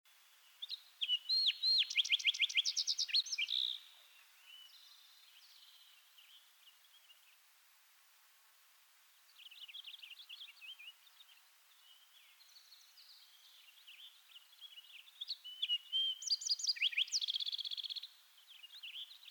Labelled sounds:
Thick-billed Fox Sparrow (Passerella megarhyncha)
- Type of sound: song
- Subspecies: stephensi
- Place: Bluff Lake, San Bernardino Mountains, San Bernardino, California, United States
- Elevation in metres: 2300
- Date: 2001-05-22 18:30